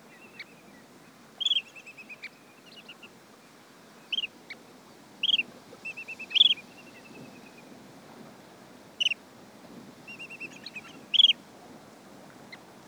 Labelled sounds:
Lesser Sand Plover (Charadrius mongolus)